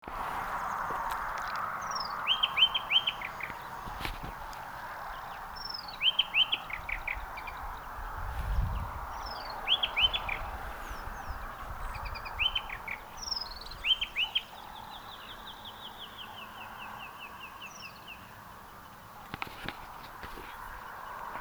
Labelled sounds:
Chestnut-vented Warbler (Curruca subcoerulea)
- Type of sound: call
- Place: Acacia patch, Bultfontein rd, Bloemfontein, Free State, South Africa
- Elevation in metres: 1300
- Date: 2019-09-21 07:30